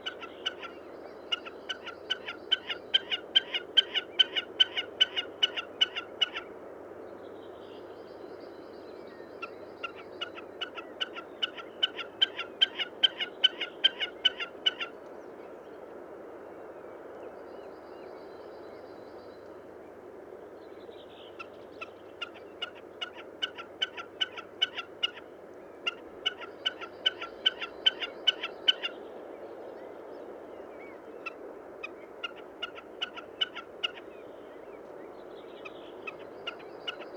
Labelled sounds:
Common Snipe (Gallinago gallinago)